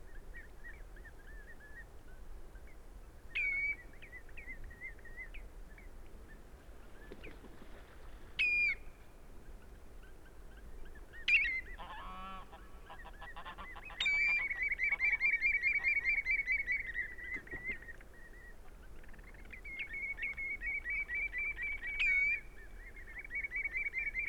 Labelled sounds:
Common Redshank (Tringa totanus)
- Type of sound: call